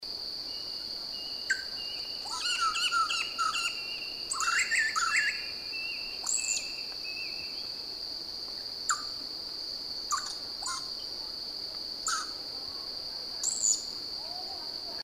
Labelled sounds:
Ornate Melidectes (Melidectes torquatus)
- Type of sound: song?
- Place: Kama Village nr Mt Hagen Enga province, Papua New Guinea
- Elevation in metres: 1500
- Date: 2009-08-07 07:30